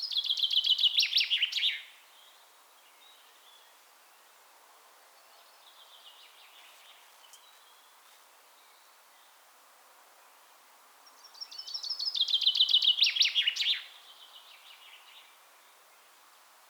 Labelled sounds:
Common Chaffinch (Fringilla coelebs)
- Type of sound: song